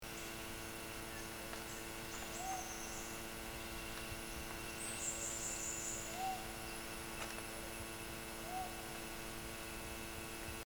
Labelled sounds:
Philippine Cuckoo-Dove (Macropygia tenuirostris)
- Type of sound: song
- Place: Mindanao; Zamboanga, Cabo Negro, Philippines
- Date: 2009-12-10
- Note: Previously published on AVoCet as AV8069. Certainty: 100%. ID determined by: not specifically indicated; recordist normally sees birds recorded and indicates if any question. GPS: rough estimate; Cabo Negro not found